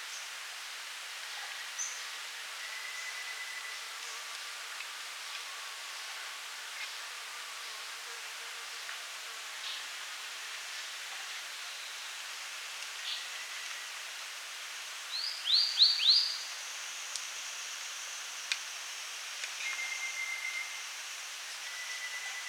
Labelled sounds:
Scarlet Minivet (Pericrocotus speciosus)
- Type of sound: song